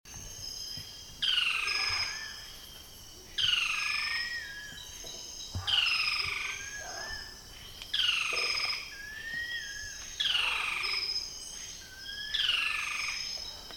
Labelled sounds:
Olive-backed Foliage-gleaner (Automolus infuscatus)
- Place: PNN Chiribiquete, cuñaré, Colombia
- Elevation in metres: 350
- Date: 2000-01-11